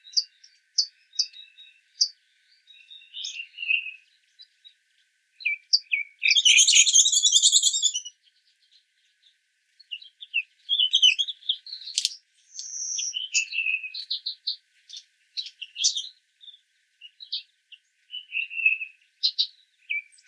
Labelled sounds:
Amethyst Sunbird (Chalcomitra amethystina)
- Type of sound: song